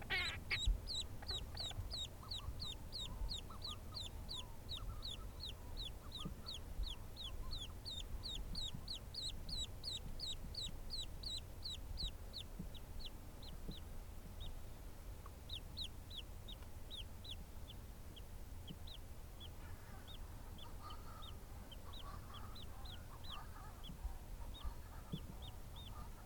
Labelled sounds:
European Storm Petrel (Hydrobates pelagicus)